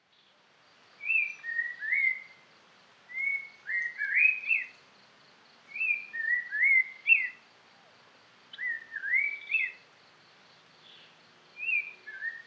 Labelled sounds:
Abbott's Babbler (Malacocincla abbotti)
- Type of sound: song
- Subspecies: altera
- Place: Nong Pen (track north), Vientiane Prefecture, Laos
- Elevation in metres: 180
- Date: 2023-11-16 08:15
- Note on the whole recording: At least 3 birds singing; same as XC842550